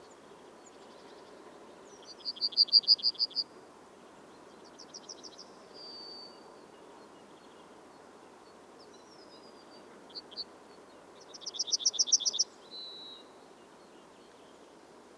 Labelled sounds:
Yellowhammer (Emberiza citrinella)
- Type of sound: song